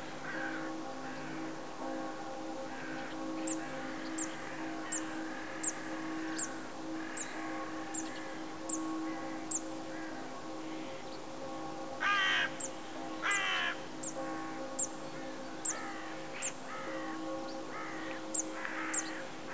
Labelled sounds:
Zitting Cisticola (Cisticola juncidis)
- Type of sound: song